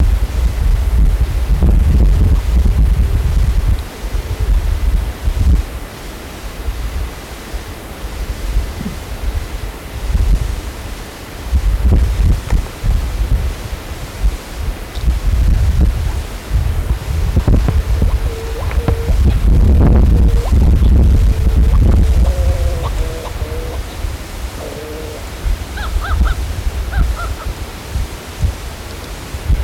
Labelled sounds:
Hawaiian Petrel (Pterodroma sandwichensis)
- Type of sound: call
- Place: Paliku Camp, Haleakala N. P., Maui, Hawaii, USA, United States
- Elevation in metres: 1945